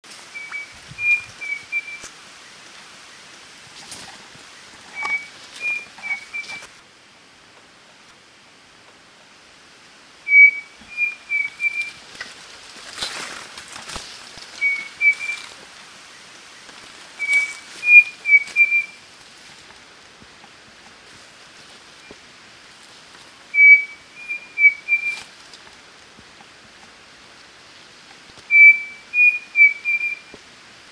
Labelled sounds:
Pavonine Cuckoo (Dromococcyx pavoninus)
- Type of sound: song
- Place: Nerópolis, Goiás-Fundação Paulo de Tarso, Brazil
- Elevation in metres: 850
- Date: 2018-06-23 11:03